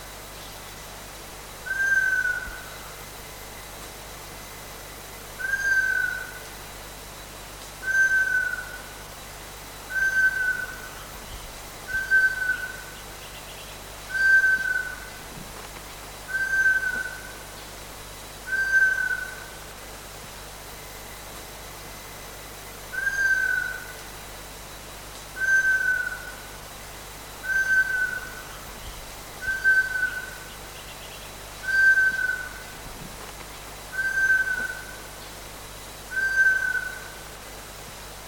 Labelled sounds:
Giant Pitta (Hydrornis caeruleus)
- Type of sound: song